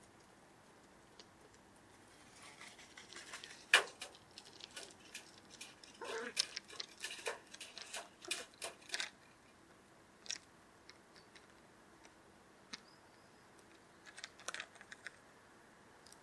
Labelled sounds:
Hooded Crow (Corvus cornix)